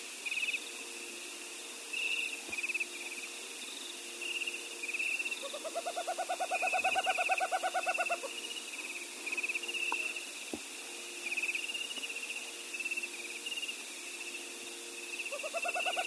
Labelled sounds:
Koepcke's Screech Owl (Megascops koepckeae)
- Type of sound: song